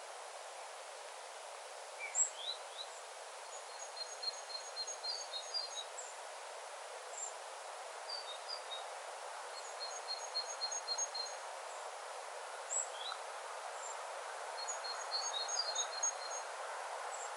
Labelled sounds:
Great Tit (Parus major)